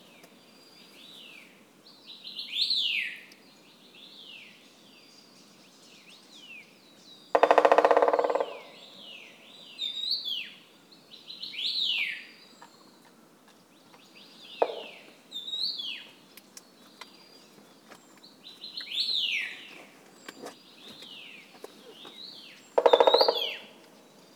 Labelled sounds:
White-backed Woodpecker (Dendrocopos leucotos)
- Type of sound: drumming